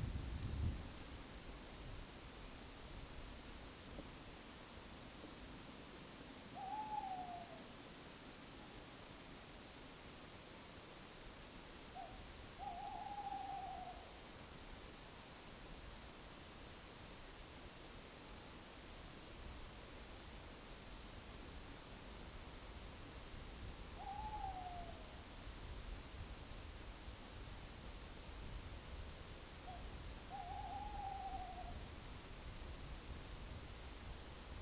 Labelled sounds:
Tawny Owl (Strix aluco)